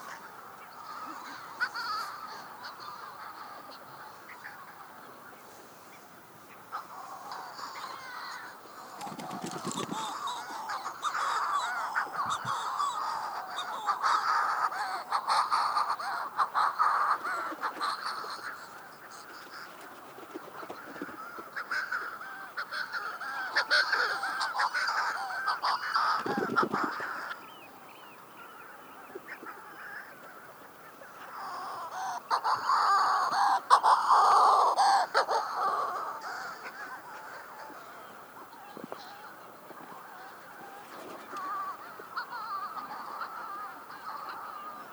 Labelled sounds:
Manx Shearwater (Puffinus puffinus)
- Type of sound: Night flight calling